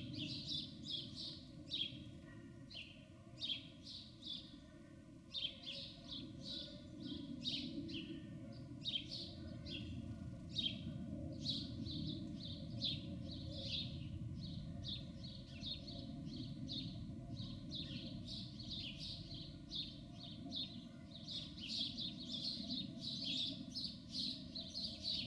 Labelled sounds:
House Sparrow (Passer domesticus)